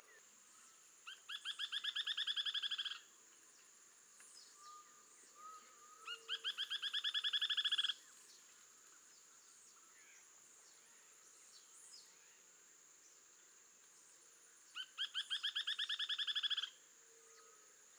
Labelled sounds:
Cinereous-breasted Spinetail (Synallaxis hypospodia)
- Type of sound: song
- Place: San Ramon (near San Ramón), Mamore, Beni Department, Bolivia
- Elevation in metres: 140
- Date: 2024-01-10 10:37